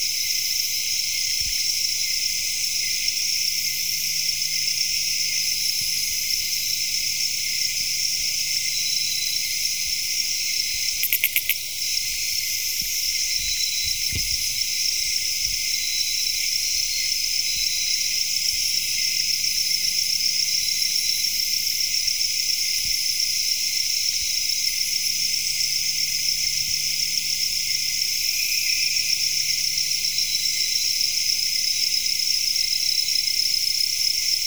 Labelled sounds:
Pacific Ducetia (Ducetia japonica)
- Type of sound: calling song